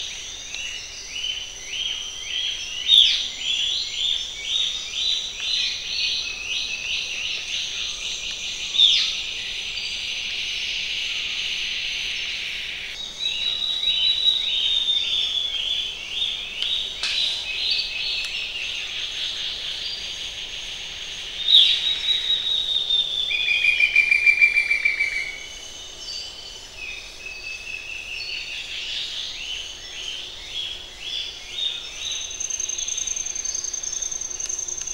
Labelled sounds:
Wing-banded Antbird (Myrmornis torquata)
- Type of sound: song
- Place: Carajás, Airport area, Pará, Brazil
- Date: 2005-01-22 07:00
- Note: ID certainty 90%. (Archiv. tape 357 side B track 11 seq. A)